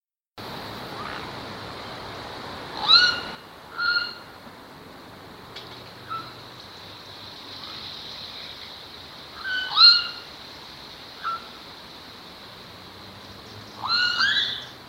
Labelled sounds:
Mute Swan (Cygnus olor)
- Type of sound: call
- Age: juvenile
- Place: Norwich, Norfolk, England, United Kingdom
- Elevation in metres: 10
- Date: 2017-10-11 16:00
- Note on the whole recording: 2 juveniles swimming together, but apart from their siblings and their parents